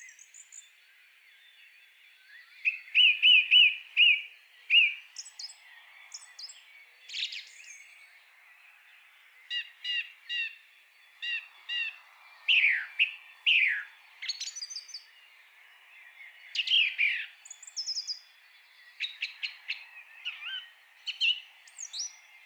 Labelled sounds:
Song Thrush (Turdus philomelos)
- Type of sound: song